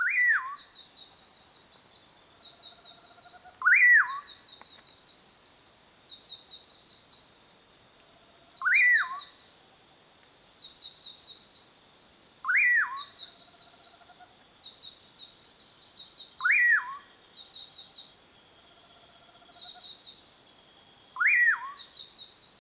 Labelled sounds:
Pauraque (Nyctidromus albicollis)
- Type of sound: call
- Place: Fazenda Estiva - Dom Joaquim, Minas Gerais, Brazil
- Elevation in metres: 650
- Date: 2013-11-20 20:00